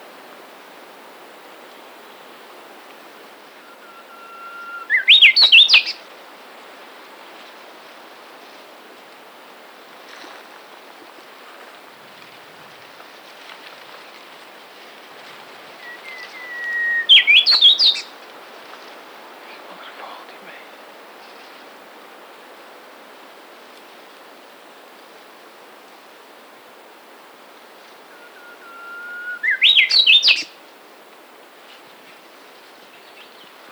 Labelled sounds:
Philippine Bush Warbler (Horornis seebohmi)
- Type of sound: duet, song
- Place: Luzon; Mt. Polis, Philippines
- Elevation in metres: 1900
- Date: 1985-03-04 09:20